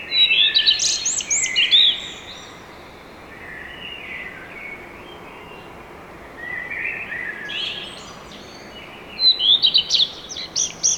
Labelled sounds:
Common Redstart (Phoenicurus phoenicurus)
- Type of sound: song